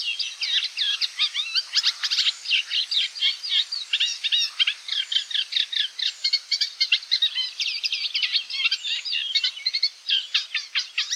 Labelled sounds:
Eurasian Reed Warbler (Acrocephalus scirpaceus)
- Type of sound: song